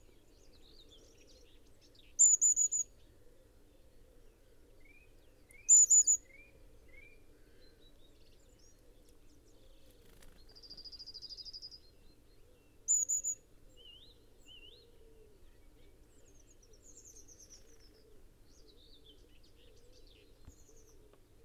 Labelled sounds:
Long-tailed Tit (Aegithalos caudatus)
- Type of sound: call
- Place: Ryedale District (near Helperthorpe), North Yorkshire, England, United Kingdom
- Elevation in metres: 80
- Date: 2017-07-09 05:21